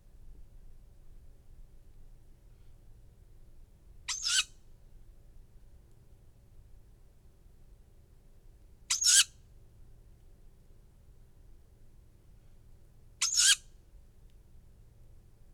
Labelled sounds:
Tawny Owl (Strix aluco)
- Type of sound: call